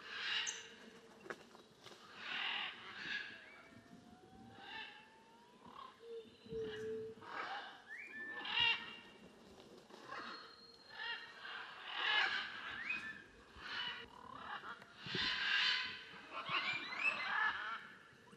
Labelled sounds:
Military Macaw (Ara militaris)
- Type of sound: call